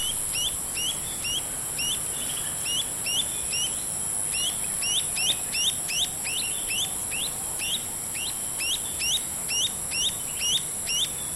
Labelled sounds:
Chestnut Munia (Lonchura atricapilla)
- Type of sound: call
- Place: Sepilok Forest Edge Resort, Sepilok, Sabah, Borneo, Malaysia
- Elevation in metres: 20
- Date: 2013-08-18 13:00